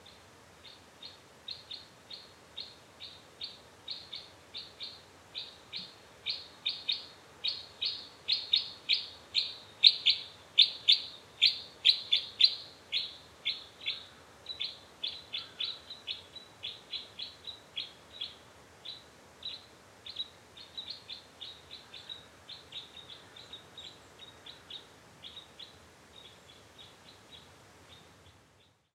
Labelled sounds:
Red Crossbill (Loxia curvirostra)
- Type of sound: flight call